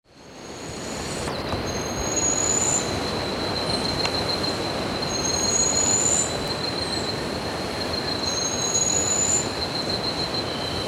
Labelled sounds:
Black-streaked Puffbird (Malacoptila fulvogularis)
- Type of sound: song
- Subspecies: fulvogularis
- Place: Napo: km 11.6 Narupa-Loreto road, Ecuador
- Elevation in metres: 1350
- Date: 1996-08-26 6:25